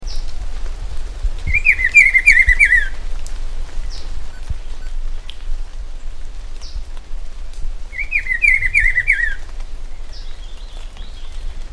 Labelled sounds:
Black-billed Peppershrike (Cyclarhis nigrirostris)
- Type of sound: song
- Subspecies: nigrirostris
- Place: Cabañas San Isidro, Cosanga, Napo, Ecuador
- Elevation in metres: 2000
- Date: 2008-04-19 7:00